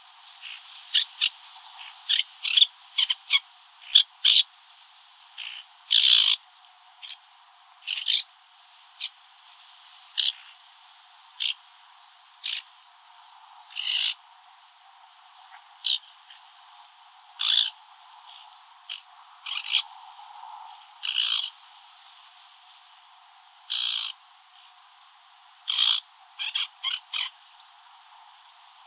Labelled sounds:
Eurasian Reed Warbler (Acrocephalus scirpaceus)